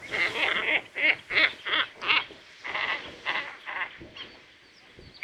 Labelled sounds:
Glossy Ibis (Plegadis falcinellus)
- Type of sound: flight call
- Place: Saint-Laurent-d'Aigouze, Gard, Occitanie, France
- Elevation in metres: 0
- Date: 2017-08-05 07:00